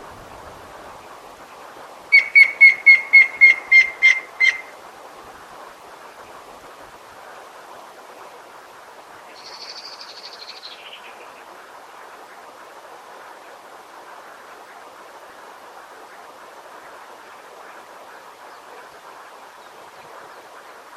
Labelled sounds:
Grey-headed Woodpecker (Picus canus)
- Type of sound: call